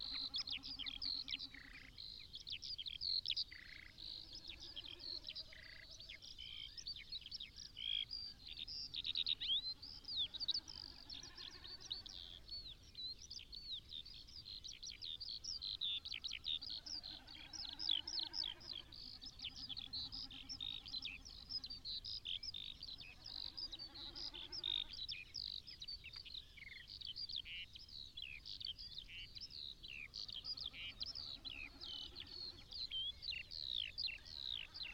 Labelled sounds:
Common Snipe (Gallinago gallinago)